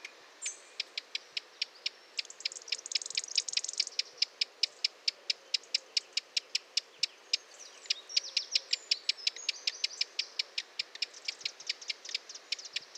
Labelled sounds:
Common Grasshopper Warbler (Locustella naevia)